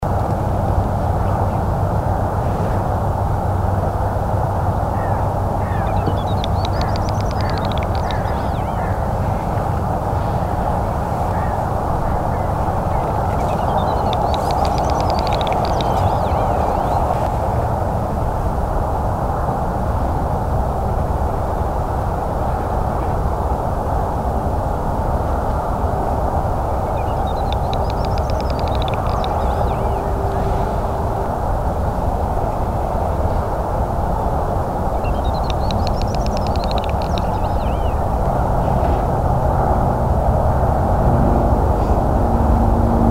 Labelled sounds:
Great Snipe (Gallinago media)
- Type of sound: song
- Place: VESTAMAGER, KALVEBOD FÆLLED, TÅRNBY, Denmark
- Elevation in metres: 1
- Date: 2010-04-19 21:18
- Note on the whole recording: some road noise on the recording